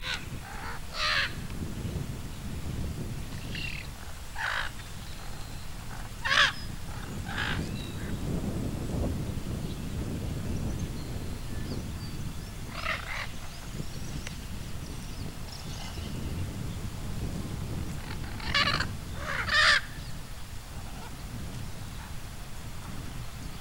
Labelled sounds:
Lear's Macaw (Anodorhynchus leari)
- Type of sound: call
- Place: West of Jeremoabo, Bahia, Brazil
- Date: 2004-01-25 08:30
- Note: ID certainty 100%. (Archiv. tape 301 side A track 49 seq. A)